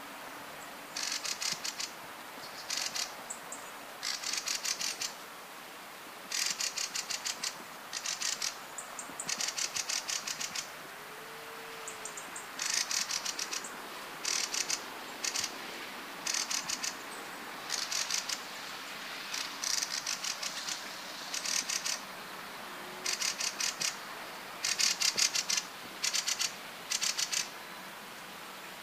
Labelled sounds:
Mistle Thrush (Turdus viscivorus)
- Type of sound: alarm call